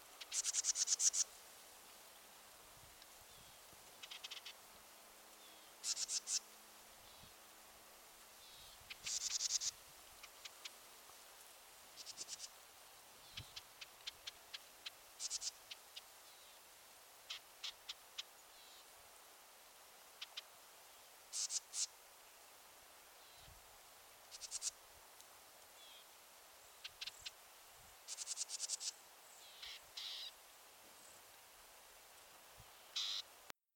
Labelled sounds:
Bewick's Wren (Thryomanes bewickii)
- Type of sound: call
- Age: adult
- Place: Quilcene, Jefferson County, Washington, United States
- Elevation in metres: 170
- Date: 2020-08-25 18:30
- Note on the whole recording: habitat: forest clearcut on the top of mountain foothill. Tall grass, and very young planted doug fir trees standing shorter than the grass. On a tree stump in the middle of the open field, 3 wrens are standing and jumping off the stump periodically to catch insects in flight